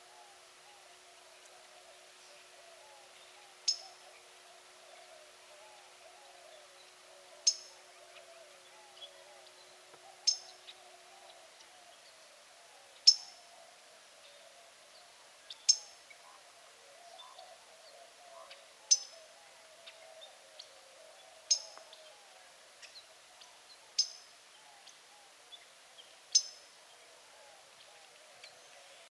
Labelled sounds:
Blue Grosbeak (Passerina caerulea)
- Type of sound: call